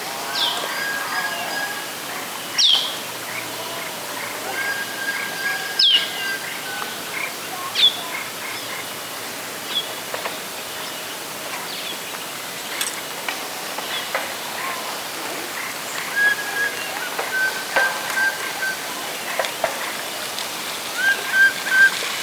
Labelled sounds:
Changeable Hawk-Eagle (Nisaetus cirrhatus)